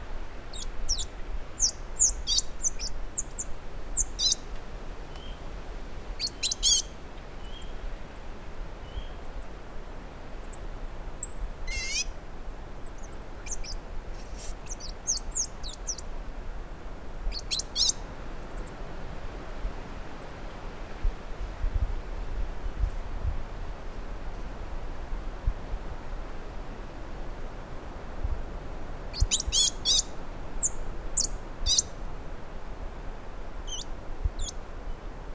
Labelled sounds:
Rufous-winged Tanager (Tangara lavinia)
- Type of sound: song